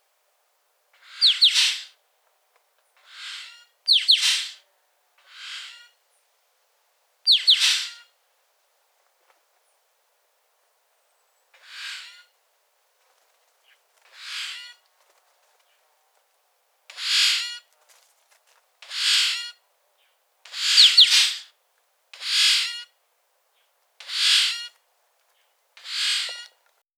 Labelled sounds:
White-collared Jay (Cyanolyca viridicyanus)
- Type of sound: call
- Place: Cresta San Lorenzo, Amazonas, Peru
- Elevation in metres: 3100
- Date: 2023-11-10 10:30
- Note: same inds. as XC841339